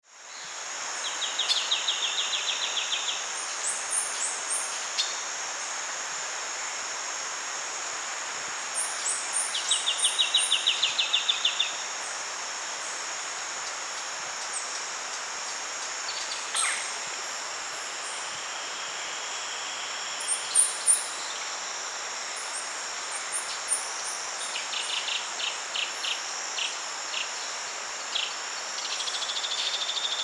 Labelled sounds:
Trilling Gnatwren (Ramphocaenus melanurus)
- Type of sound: song
- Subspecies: albiventris
- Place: Roura, Cacao, French Guiana
- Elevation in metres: 150
- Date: 2010-07-05
- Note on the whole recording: very variable song !